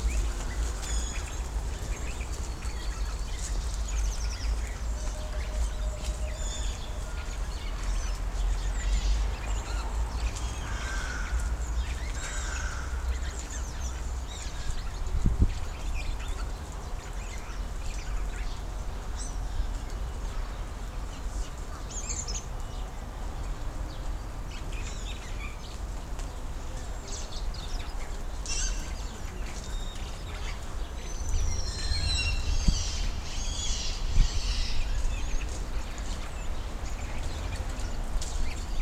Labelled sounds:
Fieldfare (Turdus pilaris)
- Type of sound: subsong